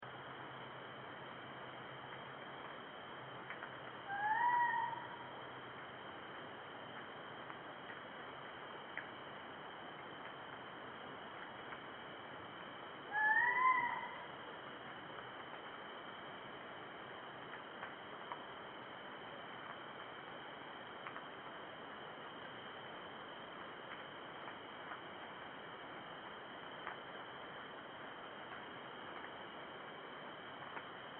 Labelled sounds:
Mottled Owl (Strix virgata)
- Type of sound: call
- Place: el Dorado Lodge, Santa Marta, Magdalena, Colombia
- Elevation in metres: 1900
- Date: 2014-12-16 03:20
- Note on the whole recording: Low filter, 2000hz, 36db filter. At 2:28 there is a second sound, right on top of one of the calls, that could be part of the call. Any ideas?